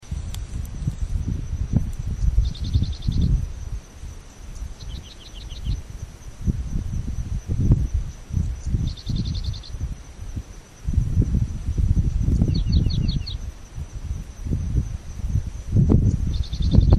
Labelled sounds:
Grass Wren (Cistothorus platensis)
- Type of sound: song
- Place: Banhado do Maçarico, Rio Grande, Rio Grande do Sul, Brazil
- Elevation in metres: 14
- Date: 2013-01-11 19:30
- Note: In tall-grass grassland adjacent to marsh. Some 10-15 individuals singing in area